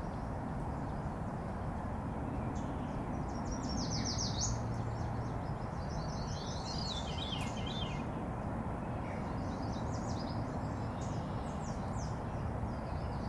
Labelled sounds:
Veery (Catharus fuscescens)
- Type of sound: song